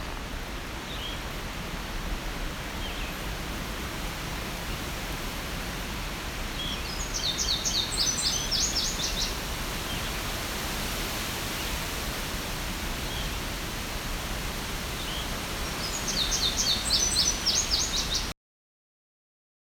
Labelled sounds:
Indigo Bunting (Passerina cyanea)
- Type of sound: song